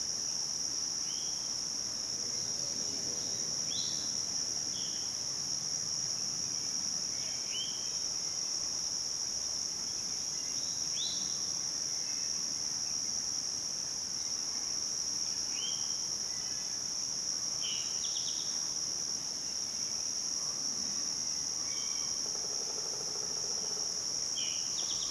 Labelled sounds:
Pileated Woodpecker (Dryocopus pileatus)
- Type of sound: drumming